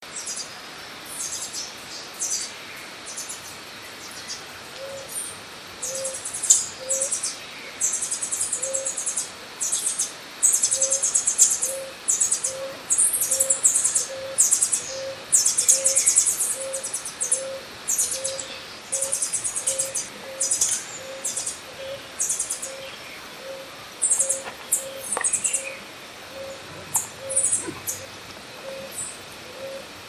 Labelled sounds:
Hooded Tanager (Nemosia pileata)
- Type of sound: song
- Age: adult
- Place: Setor Samambaia, mata seca, perto da UFG-Agronomia, Goiânia-Goiás, Brazil
- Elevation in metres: 750
- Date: 2020-01-31 9:51